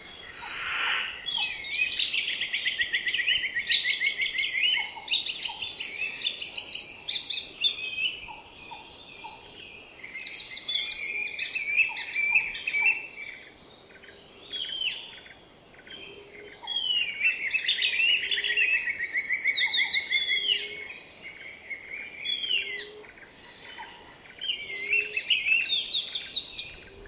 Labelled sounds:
Dusky Broadbill (Corydon sumatranus)
- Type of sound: call, song
- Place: Danum Valley Field Centre, Danum Valley, Sabah, Borneo, Malaysia
- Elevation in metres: 160
- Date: 2015-08-18 16:00